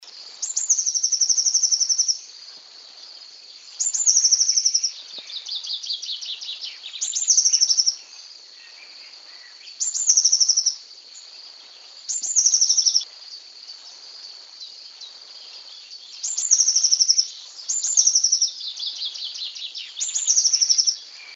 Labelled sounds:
Eurasian Blue Tit (Cyanistes caeruleus)
- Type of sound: call
- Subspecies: caeruleus
- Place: France Domaine du Rey, Lignairolles, France
- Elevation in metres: 300
- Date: 2008-05-18